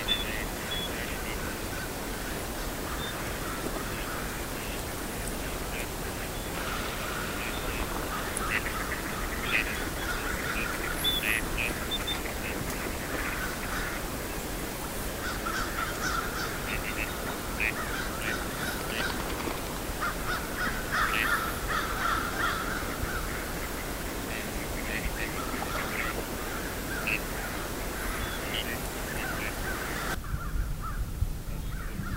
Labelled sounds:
Gadwall (Mareca strepera)
- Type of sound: call